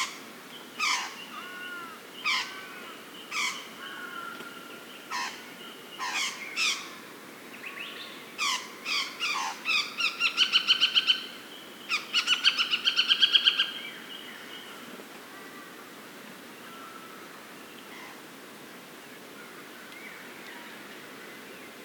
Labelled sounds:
White-plumed Honeyeater (Ptilotula penicillata)
- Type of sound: call
- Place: The Pilliga, New South Wales, Australia
- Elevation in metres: 320
- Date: 2020-06-28 10:30